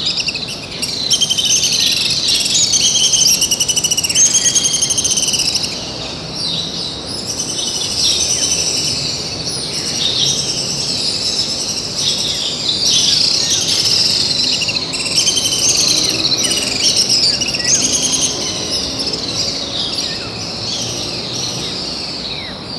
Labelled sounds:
House Swift (Apus nipalensis)
- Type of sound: flight call